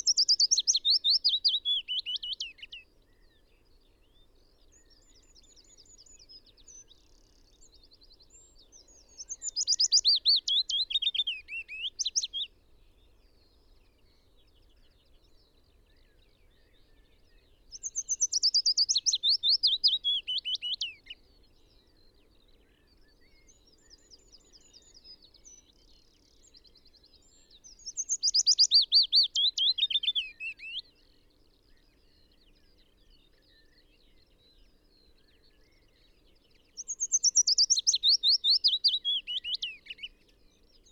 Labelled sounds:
Willow Warbler (Phylloscopus trochilus)
- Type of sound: song